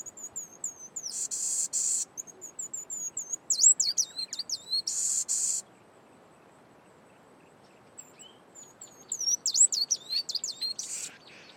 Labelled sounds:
Fairy Flycatcher (Stenostira scita)
- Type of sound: song